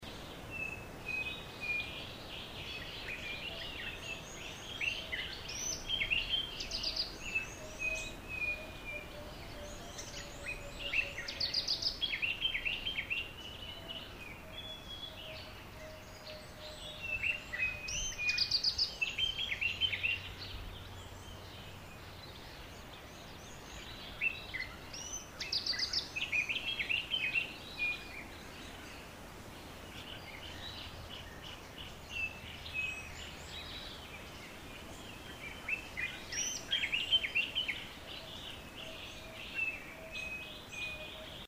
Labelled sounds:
Chinspot Batis (Batis molitor)
- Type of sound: call
- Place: Hoedspruit, South Africa
- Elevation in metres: 512
- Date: 2009-04-24 07:30